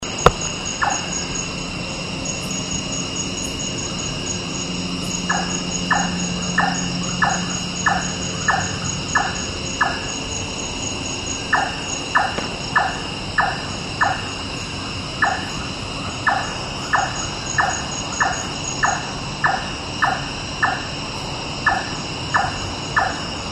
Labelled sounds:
Large-tailed Nightjar (Caprimulgus macrurus)
- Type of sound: song
- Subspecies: bimaculatus
- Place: Johor, Panti Forest Reserve, Ridge Trail, Malaysia
- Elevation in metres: 48
- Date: 2010-10-23 19:04
- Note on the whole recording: High in tree at forest edge near electricity pylons